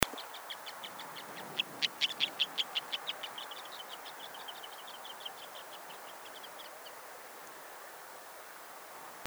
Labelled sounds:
White-bellied Cinclodes (Cinclodes palliatus)
- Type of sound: song
- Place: Huarochirí, Junín, Peru
- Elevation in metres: 4800
- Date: 2015-07-15 11:00
- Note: Distant song from one bird of a trio (same as in XC261365), just after another bird sang, as they foraged on peat bog